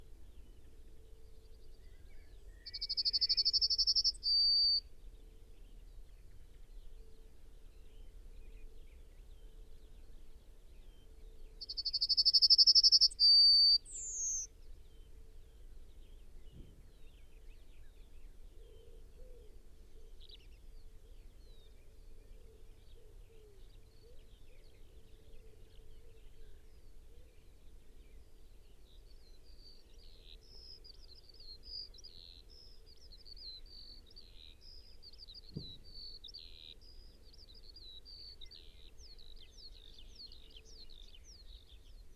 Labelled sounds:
Yellowhammer (Emberiza citrinella)
- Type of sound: song
- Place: Ryedale District (near Helperthorpe), North Yorkshire, England, United Kingdom
- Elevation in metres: 80
- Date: 2015-05-24 07:49